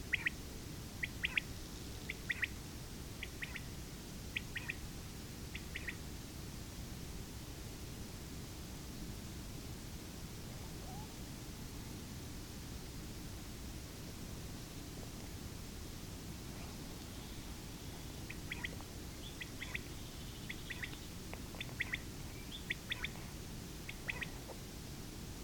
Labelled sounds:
Common Quail (Coturnix coturnix)
- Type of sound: song